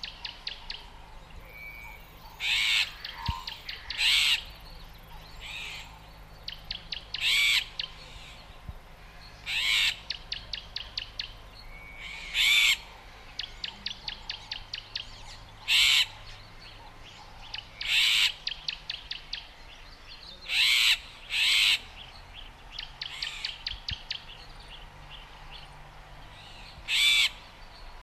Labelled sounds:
Meves's Starling (Lamprotornis mevesii)
- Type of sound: call